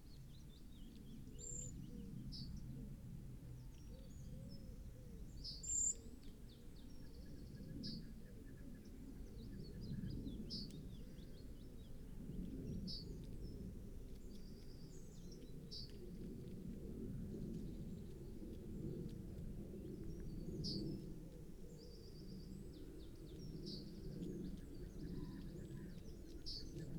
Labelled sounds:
Eurasian Treecreeper (Certhia familiaris)
- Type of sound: call